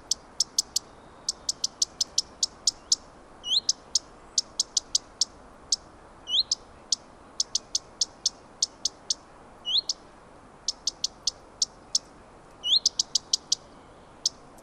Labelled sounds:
Common Redstart (Phoenicurus phoenicurus)
- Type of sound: alarm call